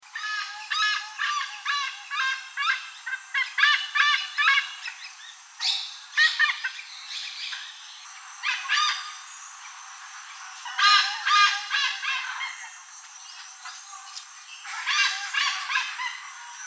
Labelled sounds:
Malabar Pied Hornbill (Anthracoceros coronatus)
- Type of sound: call, song
- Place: Aldona, North Goa, Goa, India
- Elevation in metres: 0
- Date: 2012-09-12 17:46